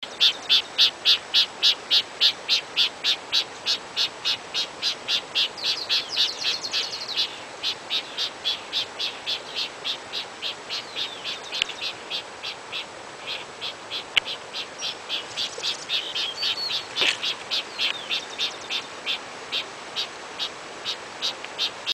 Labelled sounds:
House Wren (Troglodytes aedon)
- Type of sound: call
- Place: Azuay, Ecuador
- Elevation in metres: 2800
- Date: 2012-02-02 08:30